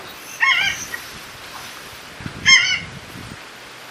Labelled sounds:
Large-billed Tern (Phaetusa simplex)
- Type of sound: flight call
- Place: Santa Rita do Novo Destino, Goiás, Chácara Jayrson, Brazil
- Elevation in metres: 500
- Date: 2021-09-08 12:34